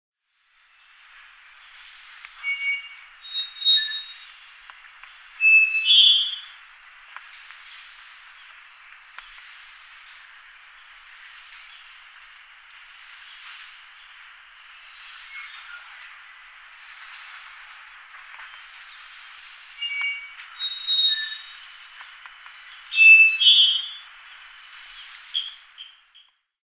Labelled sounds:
Varied Solitaire (Myadestes coloratus)
- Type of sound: song
- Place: Darien Cana, Panama
- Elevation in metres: 600
- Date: 1995-04-15 16:00
- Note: ID certainty 100%. (Archiv. tape 28 side B track 13 seq. A)